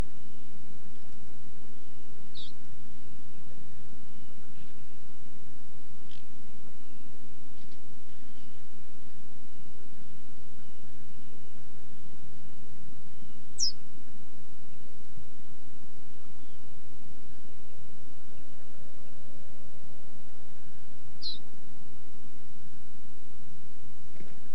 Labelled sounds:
Common Reed Bunting (Emberiza schoeniclus)
- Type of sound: call
- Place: Carne, Wexford, County Wexford, Ireland
- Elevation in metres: 0
- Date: 2022-07-28 07:00